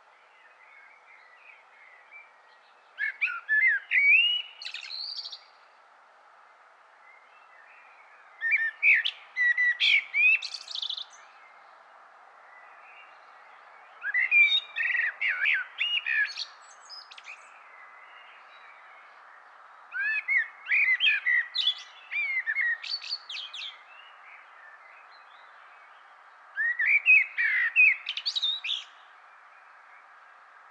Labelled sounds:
Common Blackbird (Turdus merula)
- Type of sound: song